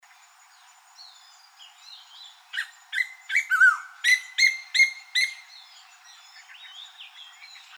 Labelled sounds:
Asian Koel (Eudynamys scolopaceus)
- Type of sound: call
- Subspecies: scolopaceus
- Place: Kalapet, Villupuram, Tamil Nadu, India
- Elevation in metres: 30
- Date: 2014-08-12 16:30
- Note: Was the recording modified significantly? No Habitat: Degraded Scrub forest